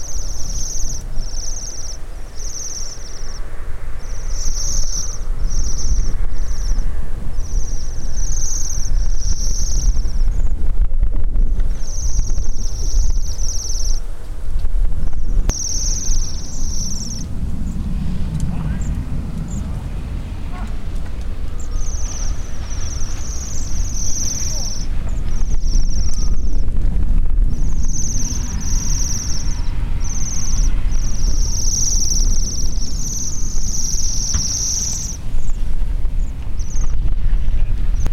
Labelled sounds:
Bohemian Waxwing (Bombycilla garrulus)
- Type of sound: call